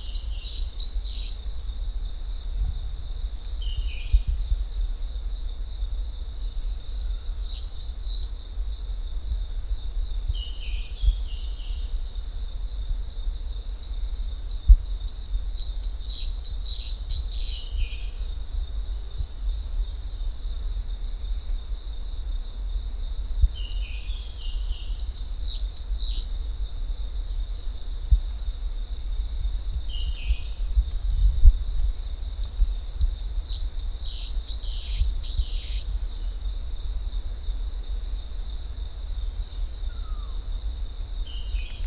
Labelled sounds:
Scaled Antbird (Drymophila squamata)